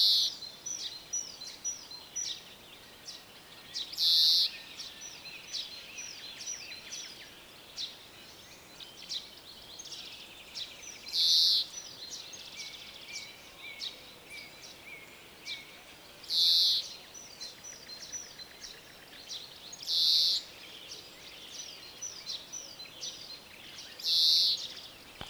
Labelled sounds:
European Greenfinch (Chloris chloris)
- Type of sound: song